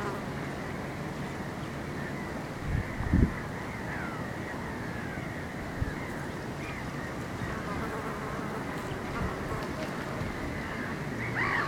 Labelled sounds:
Black-headed Gull (Chroicocephalus ridibundus)
- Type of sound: call